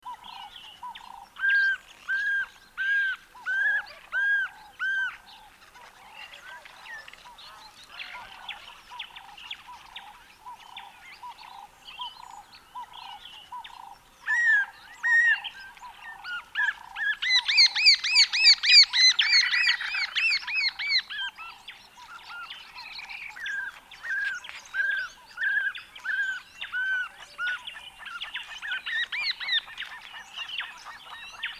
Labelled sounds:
Abyssinian Scimitarbill (Rhinopomastus minor)
- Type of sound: call, song
- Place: Negele - Soda Road, 11 km west of Hudet, Ethiopia
- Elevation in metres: 850
- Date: 2015-01-05 09:45
- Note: song? and calls from a pair of birds, with the simpler series given while perched, and the more complex strophe given in a large circular flight display. Habitat was dense thornscrub adjacent to a dry drainage